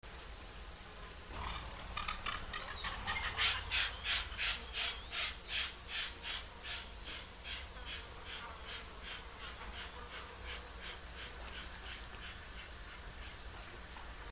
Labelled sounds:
Red-legged Partridge (Alectoris rufa)
- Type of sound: flight call
- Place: la lantejuela, sevilla, andalucía, Spain
- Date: 2016-04-07